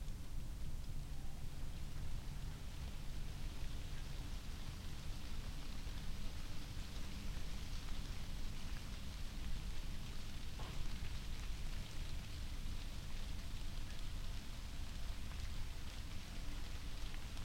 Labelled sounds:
Tawny Owl (Strix aluco)
- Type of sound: call